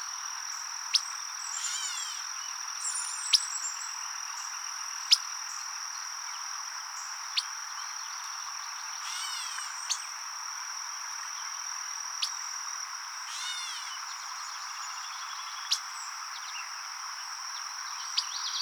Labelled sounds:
Willow Flycatcher (Empidonax traillii)
- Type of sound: call